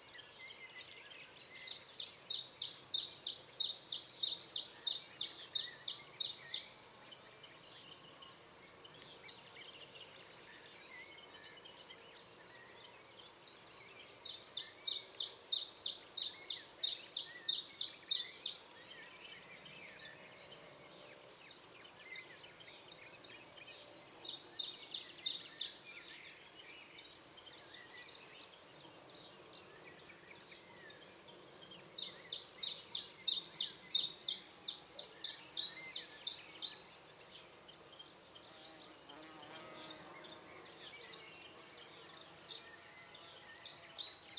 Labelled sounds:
Common Chiffchaff (Phylloscopus collybita)
- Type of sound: song